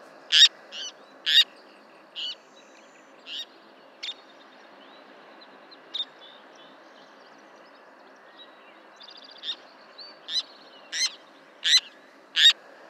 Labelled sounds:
Least Tern (Sternula antillarum)